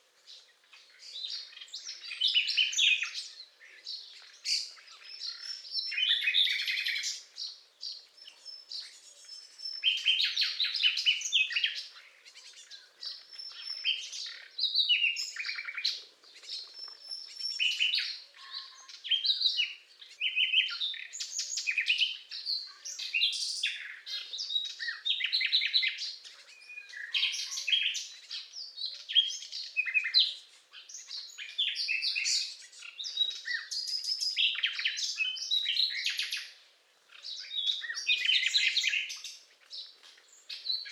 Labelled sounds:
Common Nightingale (Luscinia megarhynchos)
- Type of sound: song